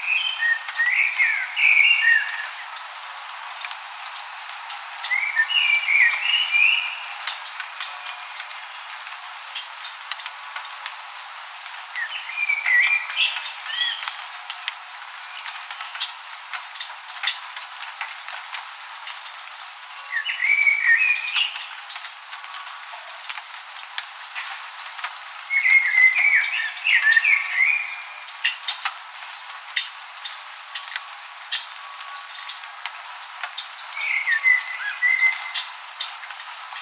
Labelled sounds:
Common Blackbird (Turdus merula)
- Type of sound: song